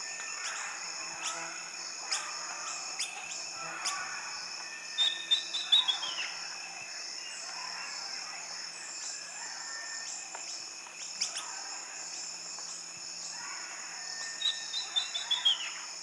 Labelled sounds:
Southern Chestnut-tailed Antbird (Sciaphylax hemimelaena)